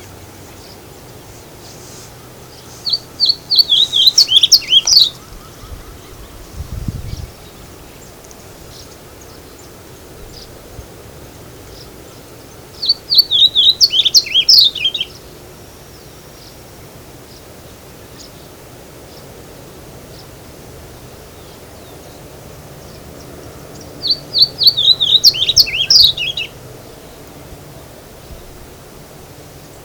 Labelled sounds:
Southern Yellowthroat (Geothlypis velata)
- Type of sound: song